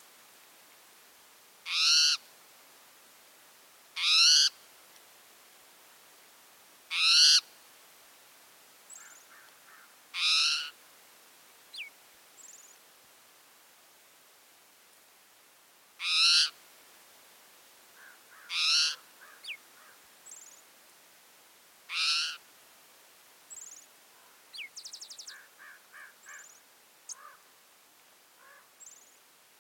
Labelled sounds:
Spotted Towhee (Pipilo maculatus)